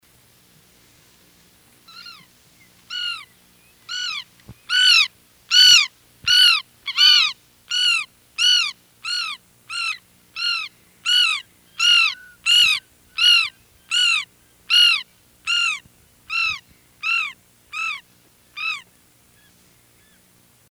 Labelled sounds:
Andean Gull (Chroicocephalus serranus)
- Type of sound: alarm call
- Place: Pichincha: Laguna Negra, Mojanda Mts., Ecuador
- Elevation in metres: 3750
- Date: 1992-12-05 16:00